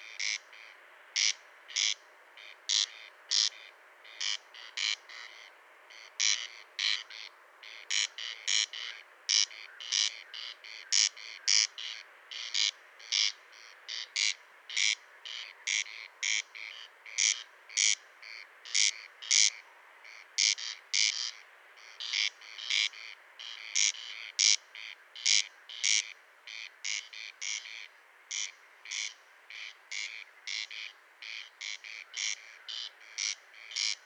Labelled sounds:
Corn Crake (Crex crex)
- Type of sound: song